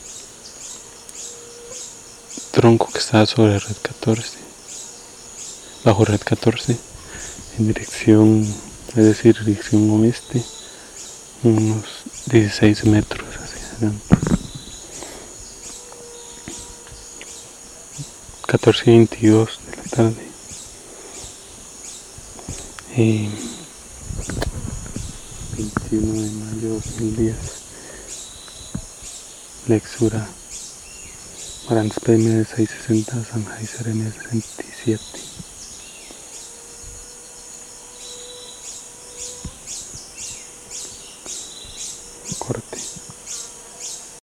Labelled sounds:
Long-billed Hermit (Phaethornis longirostris)
- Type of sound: song